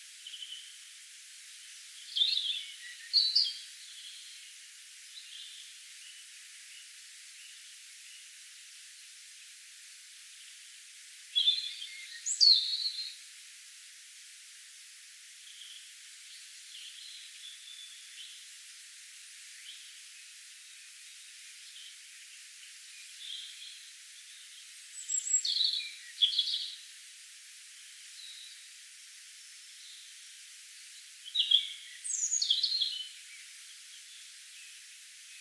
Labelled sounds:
European Robin (Erithacus rubecula)
- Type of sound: song